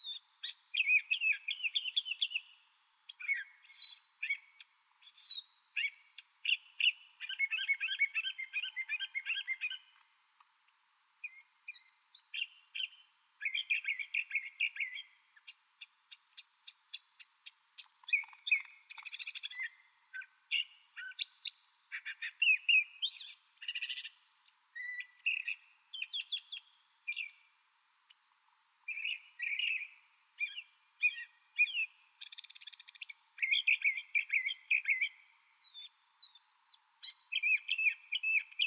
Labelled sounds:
Crissal Thrasher (Toxostoma crissale)
- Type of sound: song